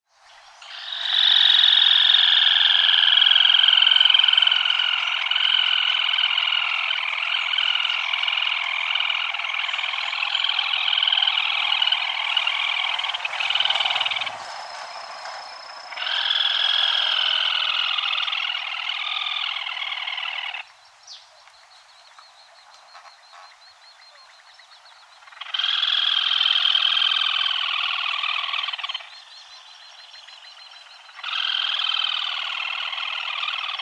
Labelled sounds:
Rufous-sided Crake (Laterallus melanophaius)
- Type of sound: song
- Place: Villa Rica Coffee plantations, Pasco, Peru
- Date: 2008-08-02 12:30
- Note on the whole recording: ID certainty 100%. (Archiv. tape 536 side A track 23 seq. B)